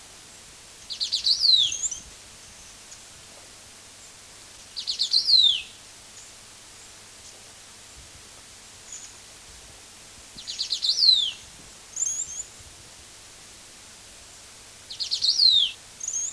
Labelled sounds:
Streaked Laughingthrush (Trochalopteron lineatum)
- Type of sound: song
- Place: Godawari, Lalitpur, Bagmati Province, Nepal
- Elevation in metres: 2500
- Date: 1986-12-28 11:20
- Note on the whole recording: One in bushes above the road. On open slope with bushes, grass and bamboo at edge of forest